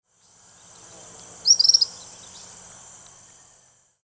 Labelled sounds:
Tropical Kingbird (Tyrannus melancholicus)
- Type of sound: canto
- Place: Ramal do Igarapé do 12, Brazil
- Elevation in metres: 55
- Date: 2018-07-09 19:05